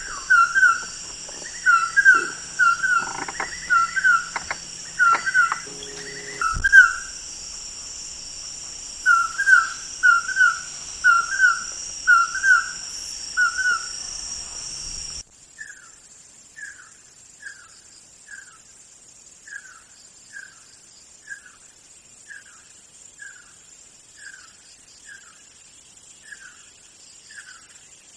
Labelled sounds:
Ruddy Kingfisher (Halcyon coromanda)
- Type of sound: call, song
- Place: Lower Kinabatangan River, Sabah, Borneo, Malaysia
- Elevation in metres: 10
- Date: 2015-04-14 17:00